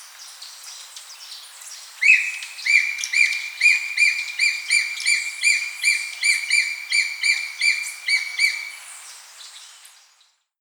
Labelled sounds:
Ornate Hawk-Eagle (Spizaetus ornatus)
- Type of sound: begging call, call
- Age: juvenile
- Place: El 18, Valle del Caucae, Colombia
- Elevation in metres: 2000
- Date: 2020-01-19 08:30